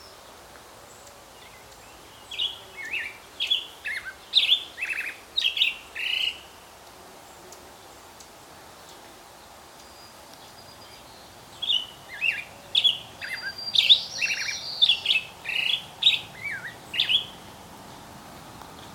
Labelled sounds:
Black-headed Grosbeak (Pheucticus melanocephalus)
- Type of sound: song
- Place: Port Townsend, Jefferson County, Washington, United States
- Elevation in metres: 10
- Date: 2021-06-09 07:30